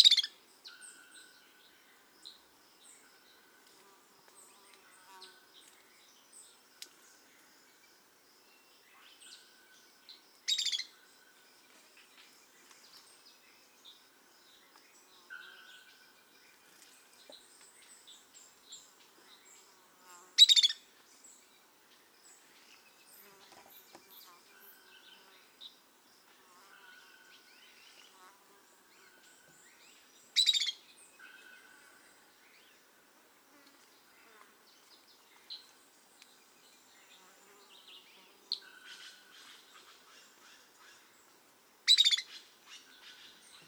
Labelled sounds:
Fork-tailed Tody-Tyrant (Hemitriccus furcatus)
- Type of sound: song